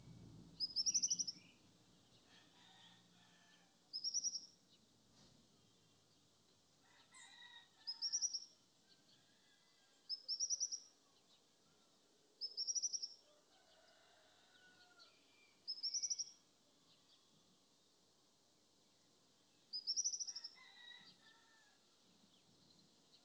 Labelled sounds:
Tropical Kingbird (Tyrannus melancholicus)
- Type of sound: song
- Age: adult
- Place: CIEZA UNEFM, Miranda, Falcón, Venezuela
- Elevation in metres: 20
- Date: 2023-10-23 08:00